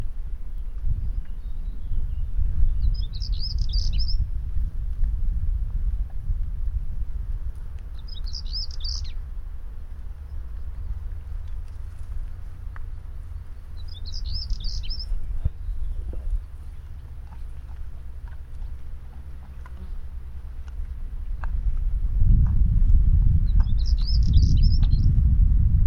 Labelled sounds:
European Stonechat (Saxicola rubicola)
- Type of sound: song
- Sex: male
- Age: adult
- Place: Nienburg/Weser (near Steyerberg), Detmold, Lower Saxony, Germany
- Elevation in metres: 30
- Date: 2022-05-22 14:00